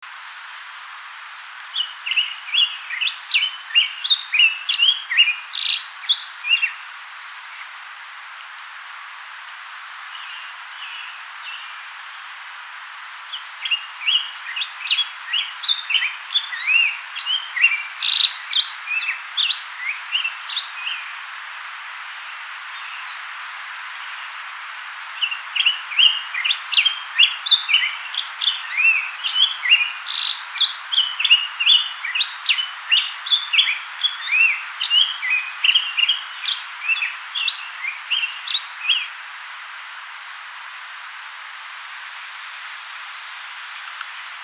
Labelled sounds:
Black-headed Grosbeak (Pheucticus melanocephalus)
- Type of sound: song
- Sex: male
- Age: adult
- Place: 2310 North Wygant Street, North Portland, Multnomah County, Oregon, United States
- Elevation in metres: 60
- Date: 2019-05-02 08:14